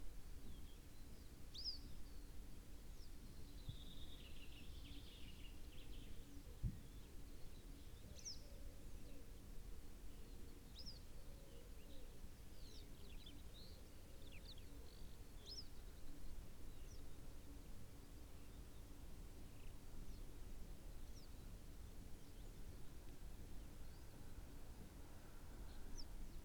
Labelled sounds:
Western Yellow Wagtail (Motacilla flava)
- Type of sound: flight call
- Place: Ryedale District (near Helperthorpe), North Yorkshire, England, United Kingdom
- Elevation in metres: 80
- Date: 2015-07-15 06:34